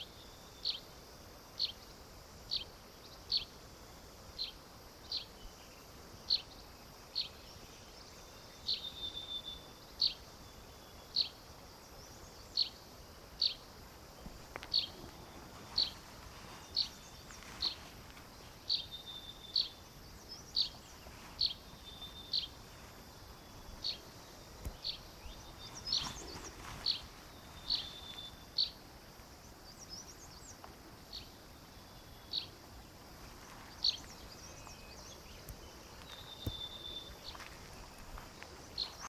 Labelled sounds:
Black-throated Prinia (Prinia atrogularis)
- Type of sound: call